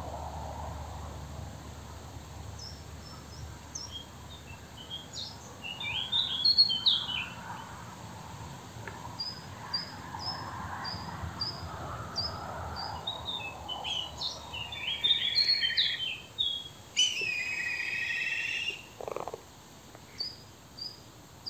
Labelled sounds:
Black Kite (Milvus migrans)
- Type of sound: song